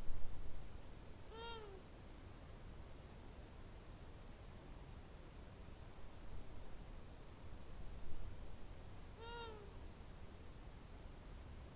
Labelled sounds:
Long-eared Owl (Asio otus)
- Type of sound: song